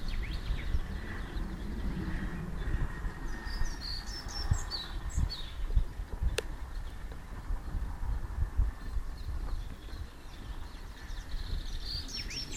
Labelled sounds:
Semicollared Flycatcher (Ficedula semitorquata)
- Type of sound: song